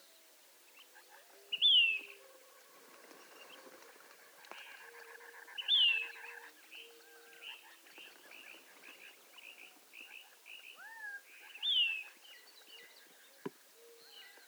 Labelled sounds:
Say's Phoebe (Sayornis saya)
- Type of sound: song